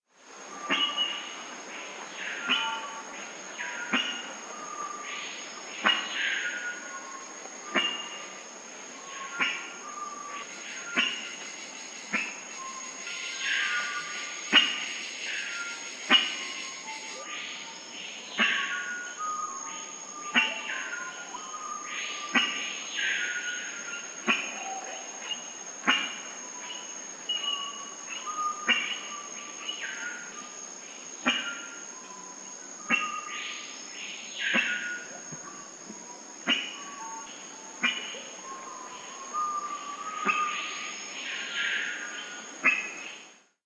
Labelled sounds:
Razor-billed Curassow (Mitu tuberosum)
- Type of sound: call
- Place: Pantiacolla Lodge, Madre de Dios, Peru
- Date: 2009-07-29 08:00
- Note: ID certainty 100%. (Archiv. tape 546 side A track 79 seq. A)